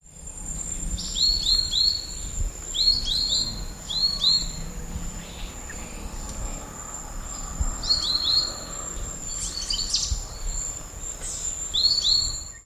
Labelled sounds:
Plumbeous Euphonia (Euphonia plumbea)
- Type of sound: song
- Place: Rio Grande forest reserve, Bolívar, Venezuela
- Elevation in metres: 160
- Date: 2015-02-01 00:00